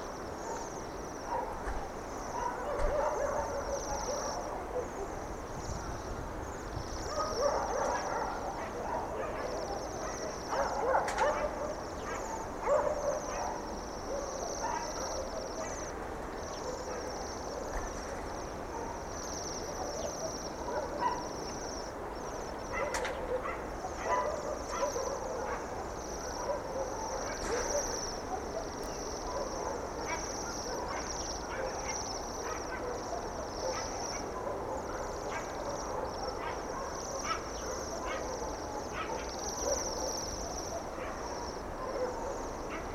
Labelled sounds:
Bohemian Waxwing (Bombycilla garrulus)